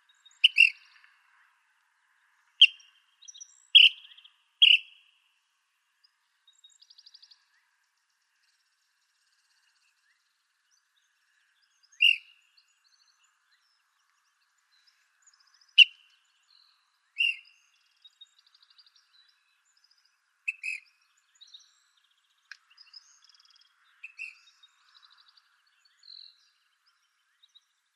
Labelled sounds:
Ash-throated Flycatcher (Myiarchus cinerascens)
- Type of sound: call